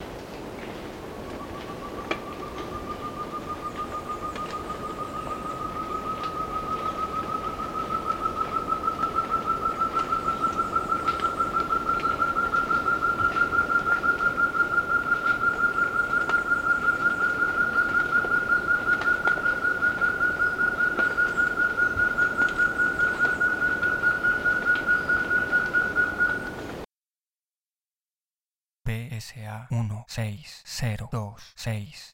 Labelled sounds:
Schwartz's Antthrush (Chamaeza turdina)
- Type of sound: song
- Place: Zona Amortiguación PNN Cueva de los Guacharos, La Argentina, San Agustín, Huila, Colombia
- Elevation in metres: 2120
- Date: 2005-08-11